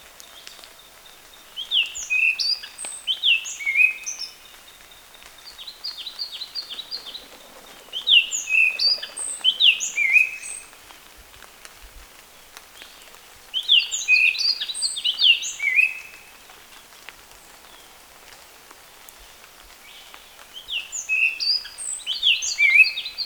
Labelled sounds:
Orange Ground Thrush (Geokichla gurneyi)
- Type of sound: song